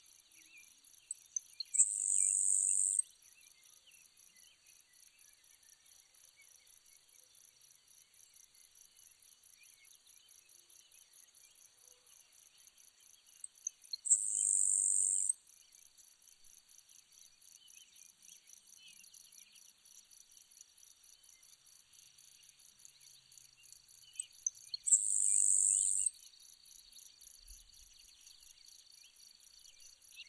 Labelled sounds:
Grasshopper Sparrow (Ammodramus savannarum)
- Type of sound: song
- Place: Crane Wildlife Management Area, Falmouth, Barnstable County, Massachusetts, United States
- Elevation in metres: 30
- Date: 2010-06-29